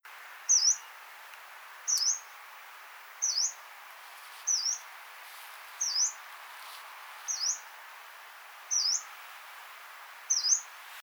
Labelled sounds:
Yellow-browed Warbler (Phylloscopus inornatus)
- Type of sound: call
- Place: Brugge, West-Vlaanderen, Vlaanderen, Belgium
- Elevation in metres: 10
- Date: 2019-10-05 15:00
- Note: A series of calls as a reaction to playback